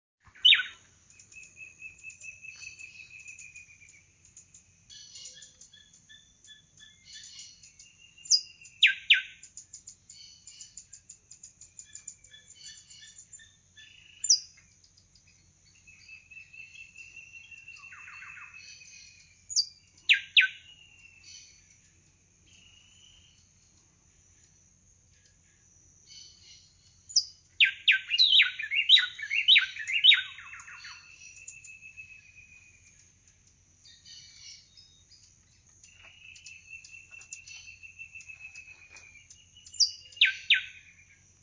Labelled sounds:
Buff-breasted Wren (Cantorchilus leucotis)
- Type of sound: song
- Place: Yavari (near Santa Rosa de Yavarí), Mariscal Ramón Castilla, Loreto, Peru
- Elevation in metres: 80
- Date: 2022-09-02 08:00